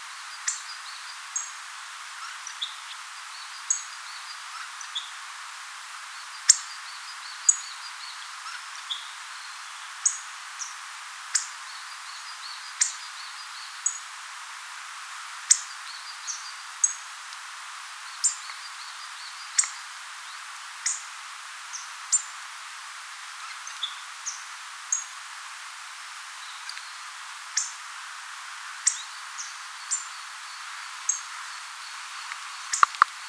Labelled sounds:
Hawfinch (Coccothraustes coccothraustes)
- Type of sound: song